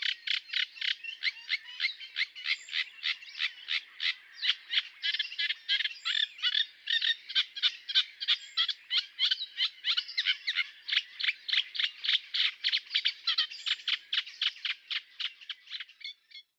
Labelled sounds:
Eurasian Reed Warbler (Acrocephalus scirpaceus)
- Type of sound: song